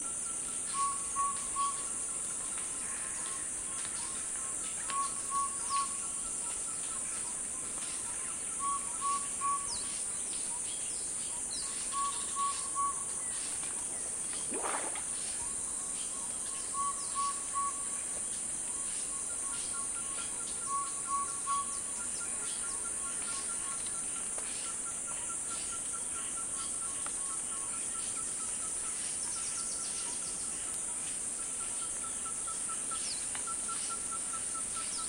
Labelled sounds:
White-spotted Flufftail (Sarothrura pulchra)
- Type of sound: song
- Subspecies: pulchra
- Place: Parc National du Banco, Ivory Coast
- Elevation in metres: 30
- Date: 2016-09-18 11:00
- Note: 3 birds singing from different places in a large wet clearing